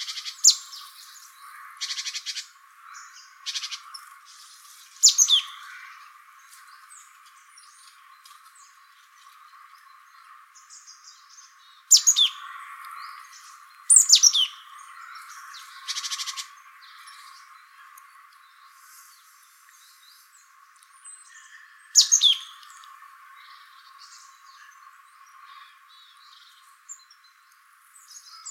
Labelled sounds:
Marsh Tit (Poecile palustris)
- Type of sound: call